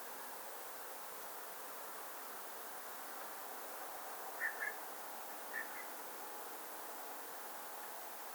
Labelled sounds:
Common Quail (Coturnix coturnix)
- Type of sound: flight call, nocturnal flight call
- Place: Ida Gerhard, Netherlands
- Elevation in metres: 10
- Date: 2020-05-11 23:26